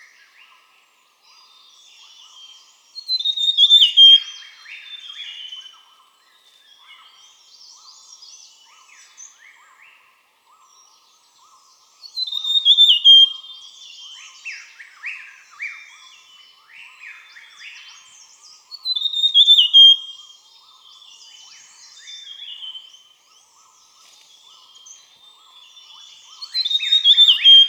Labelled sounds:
Rufous Sibia (Heterophasia capistrata)